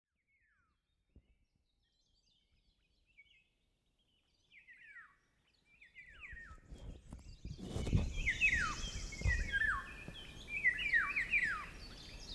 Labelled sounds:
Eurasian Golden Oriole (Oriolus oriolus)
- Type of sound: duet, song
- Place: Gmina Brochów (near Gorzewnica), Powiat sochaczewski, Mazowieckie, Poland
- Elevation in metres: 70
- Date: 2022-05-05 06:30